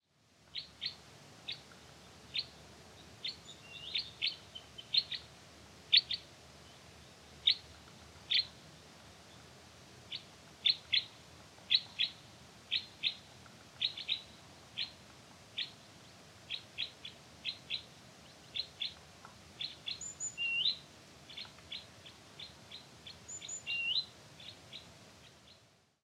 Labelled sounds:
Red Crossbill (Loxia curvirostra)
- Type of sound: flight call
- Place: Bullmark, Umeå Municipality, Västerbotten County, Sweden
- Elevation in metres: 70
- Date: 2024-03-07 09:00